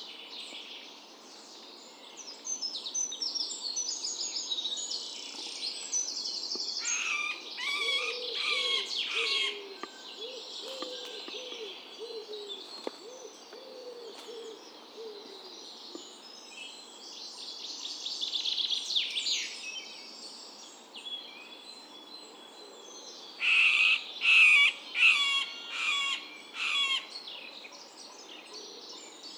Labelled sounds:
Middle Spotted Woodpecker (Dendrocoptes medius)
- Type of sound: song